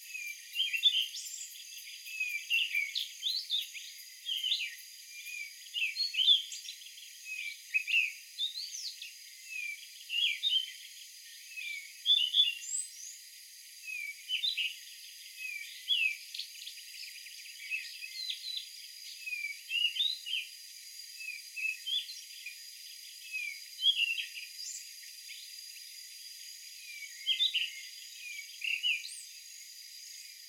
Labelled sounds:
Cape Robin-Chat (Cossypha caffra)
- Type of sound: call